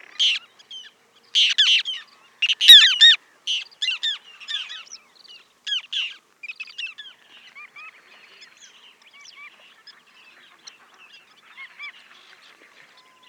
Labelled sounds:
Bar-tailed Godwit (Limosa lapponica)
- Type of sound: call